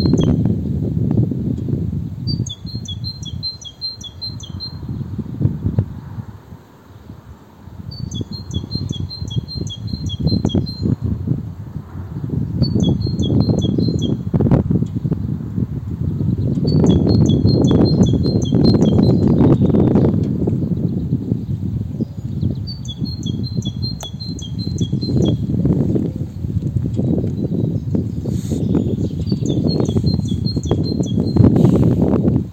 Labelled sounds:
Great Tit (Parus major)
- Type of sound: call